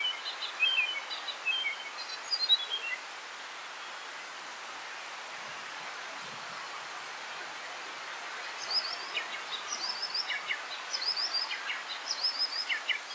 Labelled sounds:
Icterine Warbler (Hippolais icterina)
- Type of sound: aberrant, imitation, song
- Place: Antwerpen, Antwerpen, Vlaanderen, Belgium
- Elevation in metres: 0
- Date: 2020-07-05 00:00
- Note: This bird caused confusion by some birders due to some similarity with Blyth's reed warbler caused by the 'scale exercises' incorporated in the song. Quality of the recording is pretty bad, due to very heavy wind